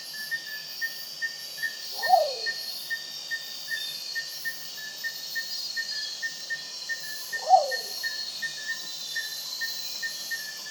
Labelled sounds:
Long-tailed Potoo (Nyctibius aethereus)
- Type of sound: song